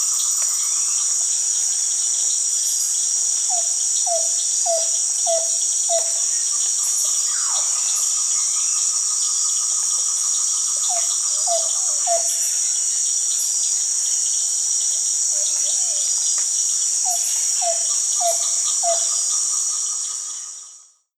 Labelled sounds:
White-lored Antpitta (Hylopezus fulviventris)
- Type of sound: song